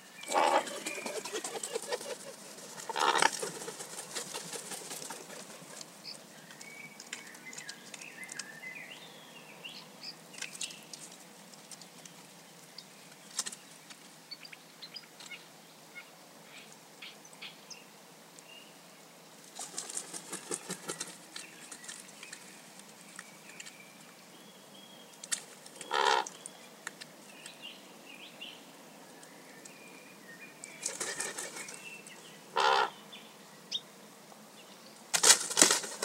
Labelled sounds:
Northern Raven (Corvus corax)
- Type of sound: call